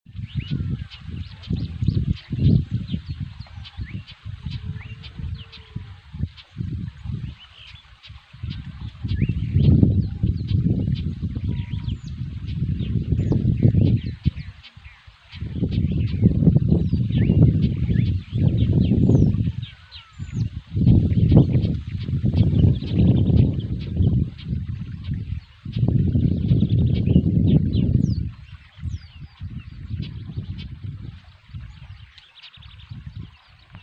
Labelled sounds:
Taveta Weaver (Ploceus castaneiceps)
- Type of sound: call
- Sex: male
- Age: adult
- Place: Mandegee farm, oloitoktok, Kenya
- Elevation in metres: 1500
- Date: 2020-11-11 9:18
- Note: bird in reeds